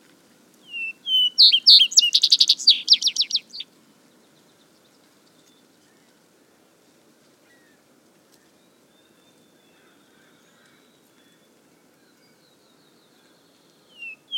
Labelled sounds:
Vesper Sparrow (Pooecetes gramineus)
- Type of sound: song